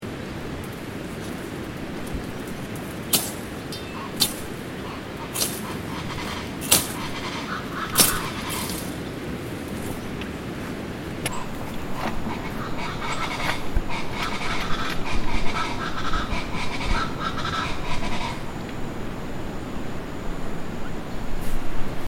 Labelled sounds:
Colombian Chachalaca (Ortalis columbiana)
- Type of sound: song
- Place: Liborina, Antioquia, Colombia
- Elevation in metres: 440
- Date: 2017-06-20 07:30
- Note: Small group seen and heard on forest edge of dry forest near Cauca river. Recording distance was 30 meters. Cut was amplified